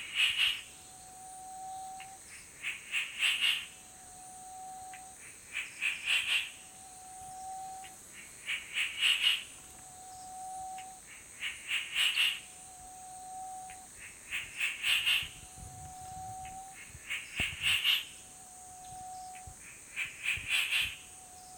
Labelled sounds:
Lowland Sooty Boubou (Laniarius leucorhynchus)